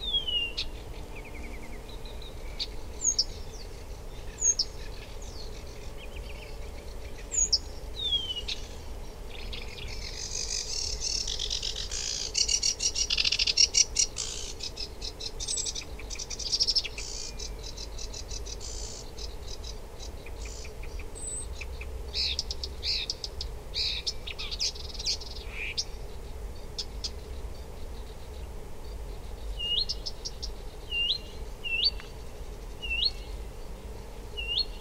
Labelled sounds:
Blyth's Reed Warbler (Acrocephalus dumetorum)